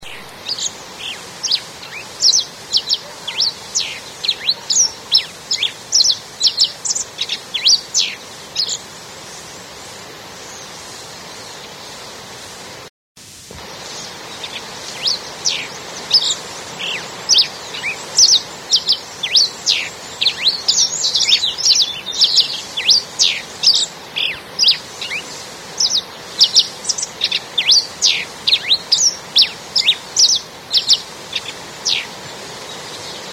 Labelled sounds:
Black-and-chestnut Warbling Finch (Poospiza whitii)
- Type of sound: song
- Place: Jujuy: Termas de Reyes, 17 km W Jujuy, Argentina
- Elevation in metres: 1850
- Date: 1984-01-28
- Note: Semihumid shrubbery